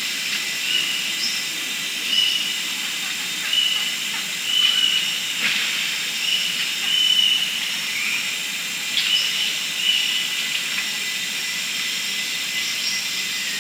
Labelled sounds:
Wallace's Hawk-Eagle (Nisaetus nanus)
- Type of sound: song